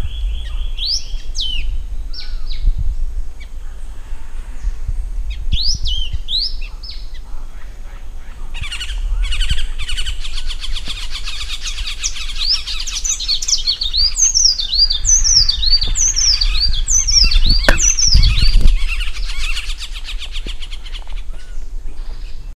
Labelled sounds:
White-winged Shrike-Tanager (Lanio versicolor)